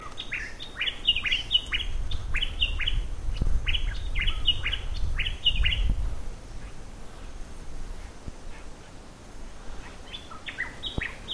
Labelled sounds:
Kikau (Foulehaio procerior)
- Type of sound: call
- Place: Nakobelevu, Fiji
- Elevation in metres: 300
- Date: 2010-10-02